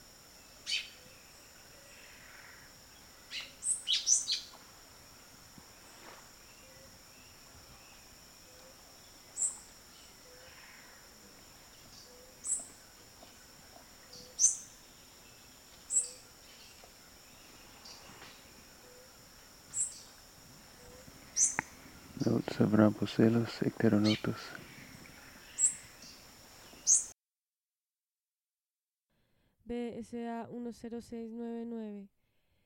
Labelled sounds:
Lemon-rumped Tanager (Ramphocelus icteronotus)